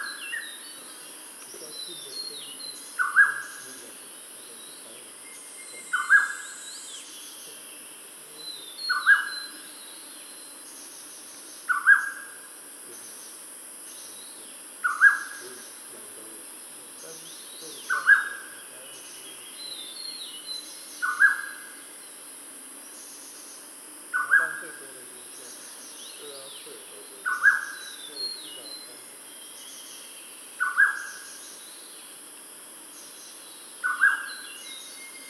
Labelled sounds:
Black-necklaced Scimitar Babbler (Erythrogenys erythrocnemis)
- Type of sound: song